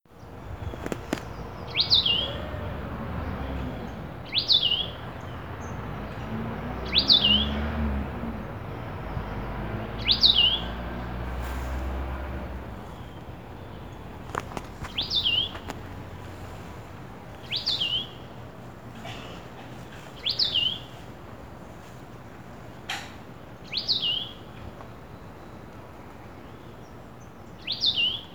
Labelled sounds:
Cuban Vireo (Vireo gundlachii)
- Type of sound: song
- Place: Varadero, Varadero, Matanzas, Cuba
- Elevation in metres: 10
- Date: 2017-01-29 08:30